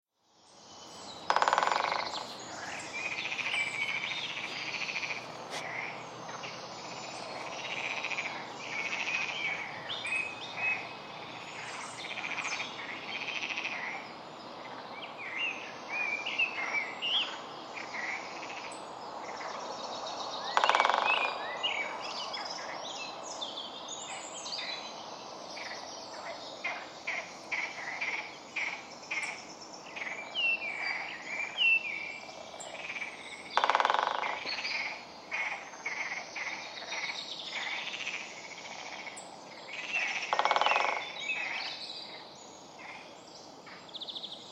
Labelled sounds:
Great Spotted Woodpecker (Dendrocopos major)
- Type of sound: drumming
- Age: adult
- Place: Beira do Umia, Pontearnelas, Galicia, Spain
- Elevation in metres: 10
- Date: 2022-04-15 11:30
- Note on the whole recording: Pelophylax perezi in background singing in the river